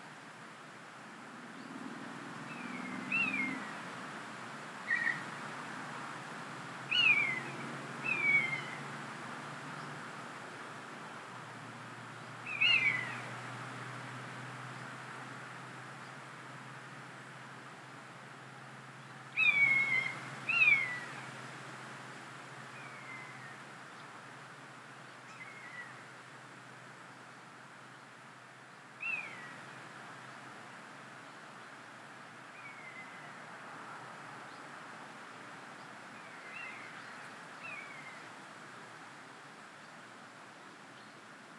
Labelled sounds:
Common Buzzard (Buteo buteo)
- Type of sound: flight call